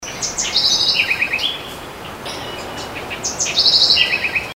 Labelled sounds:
House Wren (Troglodytes aedon)
- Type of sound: song
- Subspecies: intermedius
- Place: Hotel Bougainvillea, San Jose, Costa Rica
- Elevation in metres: 1200
- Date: 2012-06-28